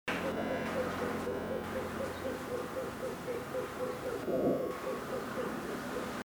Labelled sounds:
Speckled Pigeon (Columba guinea)
- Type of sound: song
- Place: Pawaga Road, lodging, Iringa town, Tanzania
- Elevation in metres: 1635
- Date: 2018-10-29 07:10